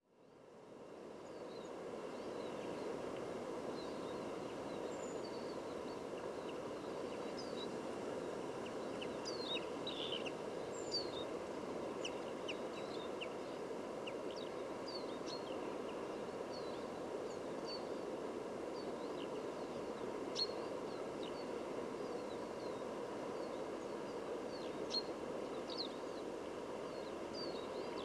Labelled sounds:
Eurasian Skylark (Alauda arvensis)
- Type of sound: call, flight call
- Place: Landsort, Nynäshamn Municipality, Stockholms län, Sweden
- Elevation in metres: 10
- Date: 2023-10-02 07:30
- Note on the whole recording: Calls from diurnal migrant